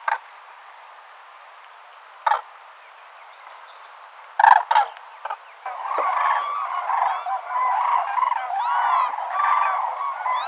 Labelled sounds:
Common Crane (Grus grus)
- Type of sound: call, flight call
- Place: Lachaussée, Meuse, Grand Est, France
- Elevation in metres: 220
- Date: 2017-02-18 09:30